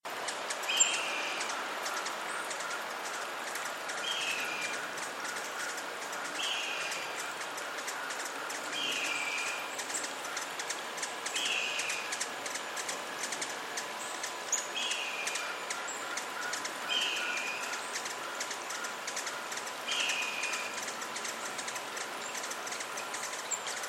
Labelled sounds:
Ruby-throated Hummingbird (Archilochus colubris)
- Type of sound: constant sittering
- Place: Skidaway Island, Chatham County, GA USA, United States
- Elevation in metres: 05
- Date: 2014-09-09 18:30
- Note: This recording is unmodified. I do not have the skills to extract the background noise since there is no way to get a noise profile. I followed the bird with a microphone as it flew away from the feeders and began this sting of chittering sounds for 24 seconds